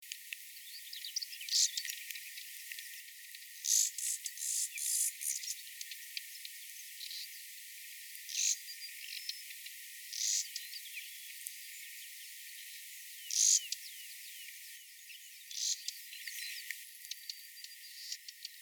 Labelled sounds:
Whinchat (Saxicola rubetra)
- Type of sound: call
- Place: Malye Shikhirdany, Batyrevskiy rayon, Chuvash Republic, Russian Federation
- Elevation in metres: 90
- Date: 2014-06-24 14:00